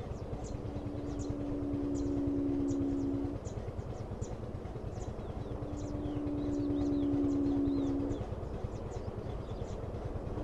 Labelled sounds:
Common Buttonquail (Turnix sylvaticus)
- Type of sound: song